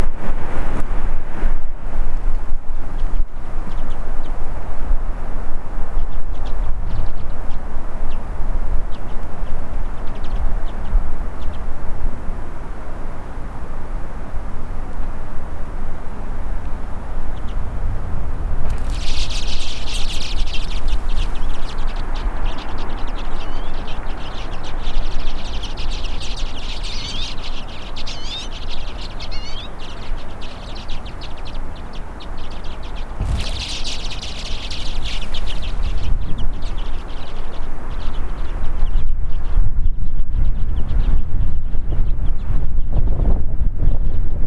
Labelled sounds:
Common Redpoll (Acanthis flammea)
- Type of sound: call, flight call
- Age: adult
- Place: North Shore Boat Launch, Escanaba, Delta County, Michigan, United States
- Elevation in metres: 180
- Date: 2021-11-16 10:30
- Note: Flock of at least 20 Common Redpolls quietly foraging in a birch tree beside the parking lot for the boat launch. There was at least one American Goldfinch among them. A second flock arrived and landed in the birch tree and began foraging at about 6-10 seconds. At 18.6 seconds about 50 birds (virtually all that were in the birch tree) flew out over the parking lot where I was standing, and wing sounds and calls were recorded. As they flew, they divided into two groups, then reassembled in the air, and divided a second time into two flocks and then they were gone. A Rough-legged Hawk had flown nearby about 5 minutes earlier, but had not disturbed them, and I did not see anything that provoked their exit from the tree. Flight sounds -- wing noise and calls -- last about 20 seconds